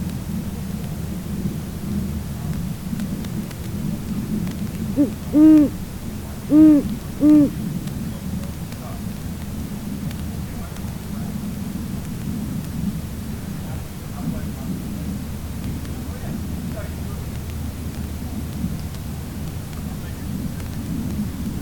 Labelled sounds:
Great Horned Owl (Bubo virginianus)
- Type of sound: call